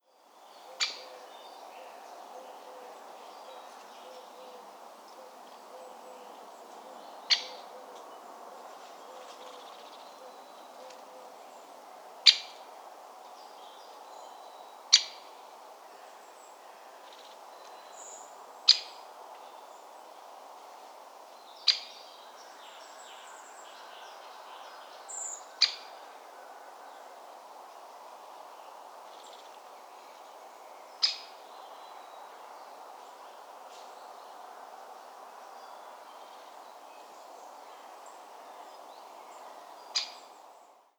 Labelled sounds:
Great Spotted Woodpecker (Dendrocopos major)
- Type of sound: call
- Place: Roquefixade, Ariège, Occitanie, France
- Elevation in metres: 750
- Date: 2020-02-08 08:10